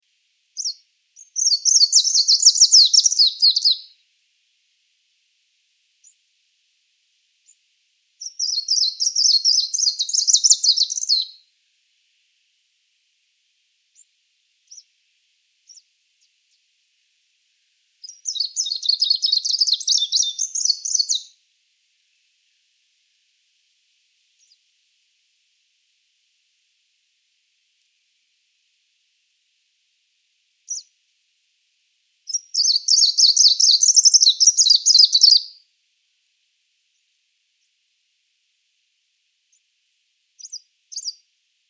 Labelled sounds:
Greenish Warbler (Phylloscopus trochiloides)
- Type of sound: call, song
- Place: Warszawa, Warszawa, mazowieckie, Poland
- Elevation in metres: 110
- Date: 2012-06-23 12:00